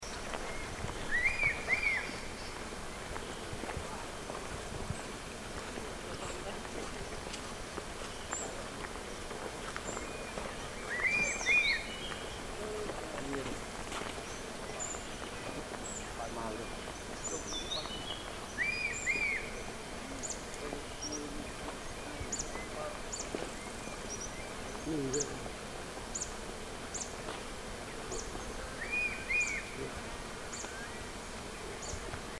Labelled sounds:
Crested Serpent Eagle (Spilornis cheela)
- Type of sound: call
- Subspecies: burmanicus
- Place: Romdoul Veasna Community Forest, Oddar Meanchey Province, Cambodia
- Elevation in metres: 260
- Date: 2010-11-21 08:00